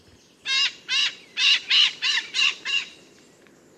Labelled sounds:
Golden-plumed Parakeet (Leptosittaca branickii)
- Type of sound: call
- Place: Zamora-Chinchipe: Tapichalaca reserve, Ecuador
- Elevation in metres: 2500
- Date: 2015-07-17 07:30